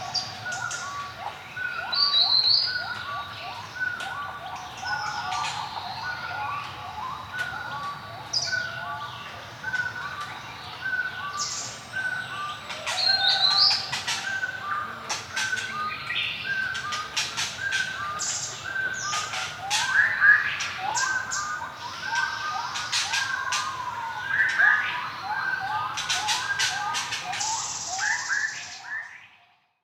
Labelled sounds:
Bar-backed Partridge (Arborophila brunneopectus)
- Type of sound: song